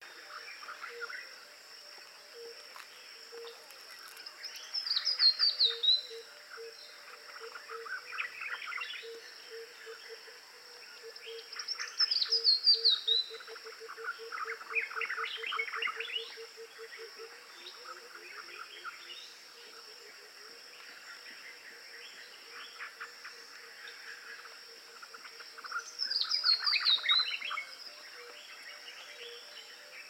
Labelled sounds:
Green Crombec (Sylvietta virens)
- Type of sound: song
- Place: ABRASO FOREST, Ghana
- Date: 2023-01-01 07:00